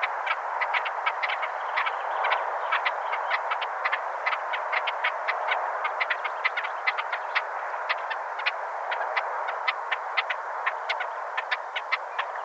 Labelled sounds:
Great Crested Grebe (Podiceps cristatus)
- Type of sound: call